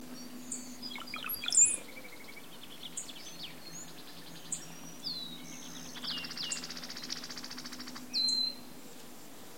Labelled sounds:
Brown-headed Cowbird (Molothrus ater)
- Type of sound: call, flight call, song
- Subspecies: obscurus
- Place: Bill Williams River NWR, Arizona, United States
- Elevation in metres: 150
- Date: 2013-04-21 06:50
- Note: Two displaying males and one female perched together in the broken top of a tree. In this clip, one male sings, followed by female's chatter call and a flight whistle